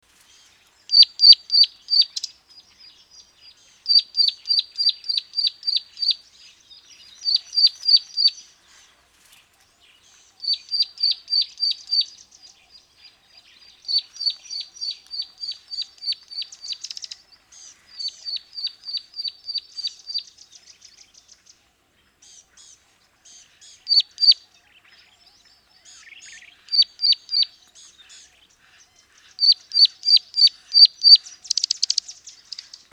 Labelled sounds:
Tawny-flanked Prinia (Prinia subflava)
- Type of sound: song
- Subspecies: subflava
- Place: Gambela, Dembidolo Road, Ethiopia
- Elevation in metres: 550
- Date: 2014-12-15 08:30
- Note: songs from a bird perched at mid-height in disturbed, grassy dry forest along a road